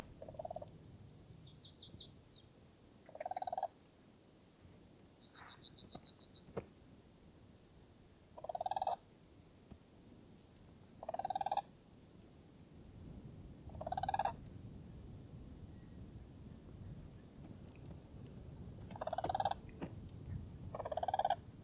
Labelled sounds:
Common Crane (Grus grus)
- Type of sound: flight call
- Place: Viborg, Viborg Municipality, Central Denmark Region, Denmark
- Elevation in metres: 30
- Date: 2020-07-23 08:40